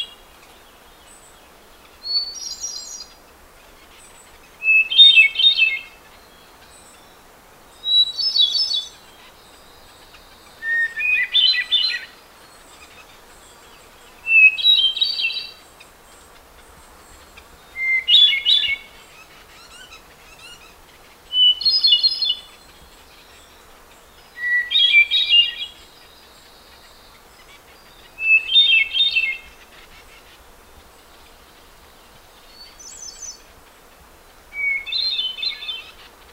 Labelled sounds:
Hermit Thrush (Catharus guttatus)
- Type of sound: song